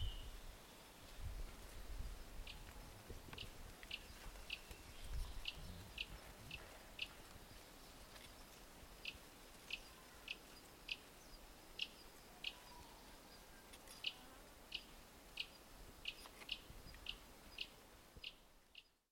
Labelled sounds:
Grey-crowned Warbler (Phylloscopus tephrocephalus)
- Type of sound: call